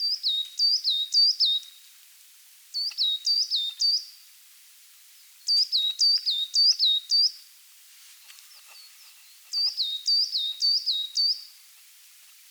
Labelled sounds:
Coal Tit (Periparus ater)
- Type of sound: song